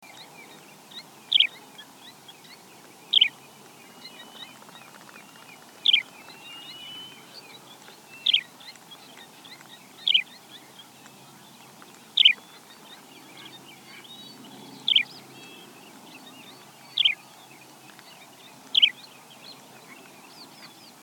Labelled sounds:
Eastern Clapper Lark (Mirafra fasciolata)
- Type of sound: call, song
- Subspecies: fasciolata
- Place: Benfontijn Gamereserve, Lejweleputswa, Free State, South Africa
- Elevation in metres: 1200
- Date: 2013-01-31
- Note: call in the foreground, song once, in the background